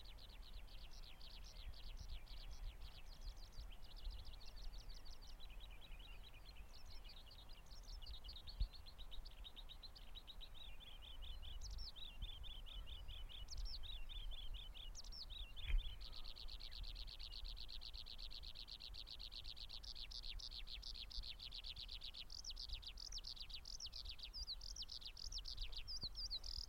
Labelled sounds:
Oriental Skylark (Alauda gulgula)
- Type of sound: song